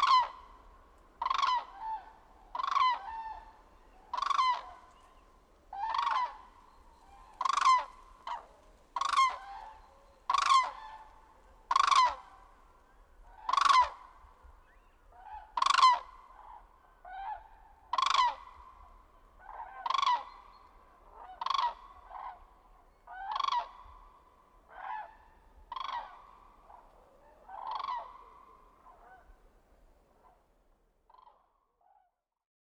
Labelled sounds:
Common Crane (Grus grus)